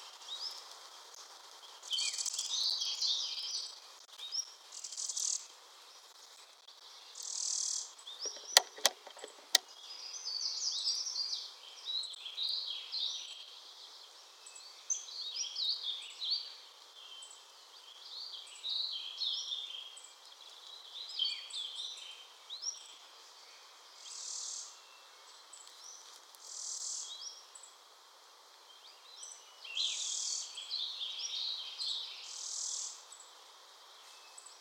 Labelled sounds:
Crescent-chested Warbler (Oreothlypis superciliosa)
- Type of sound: song